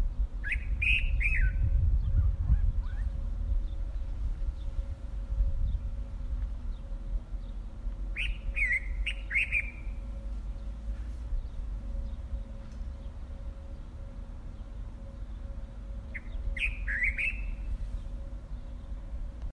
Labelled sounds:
White-spectacled Bulbul (Pycnonotus xanthopygos)
- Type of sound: song